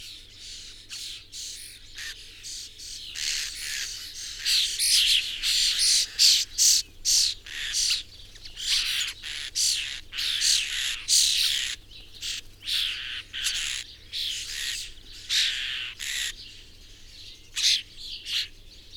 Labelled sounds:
Common Starling (Sturnus vulgaris)
- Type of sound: call
- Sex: female, male
- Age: juvenile
- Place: Ryedale District (near Helperthorpe), North Yorkshire, England, United Kingdom
- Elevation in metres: 80
- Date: 2018-06-03 05:49